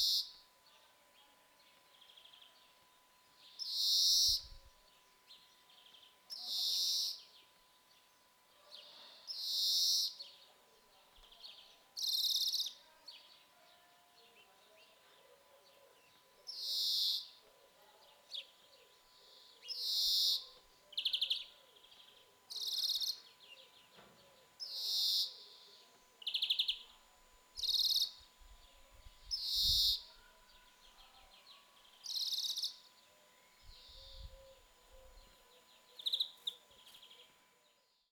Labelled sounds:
European Greenfinch (Chloris chloris)